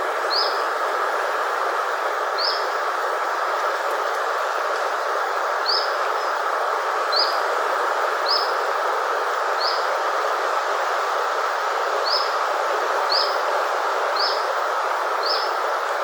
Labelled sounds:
Common Chiffchaff (Phylloscopus collybita)
- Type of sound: call